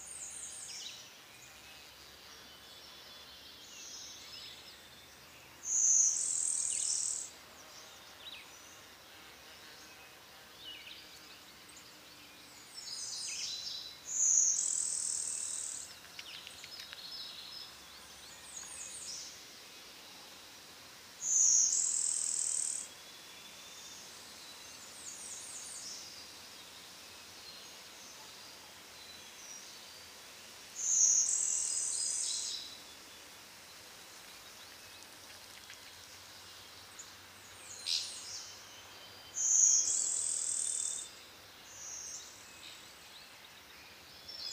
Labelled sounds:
Blue-winged Warbler (Vermivora cyanoptera)
- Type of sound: song